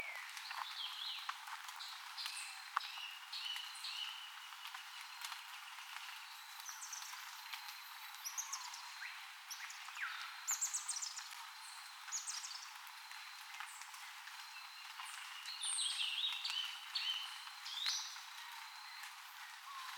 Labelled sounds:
Zimmer's Flatbill (Tolmomyias assimilis)
- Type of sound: song
- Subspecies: calamae
- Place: Alta Floresta, Mato Grosso, Brazil
- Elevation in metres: 240
- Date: 2020-06-01 07:30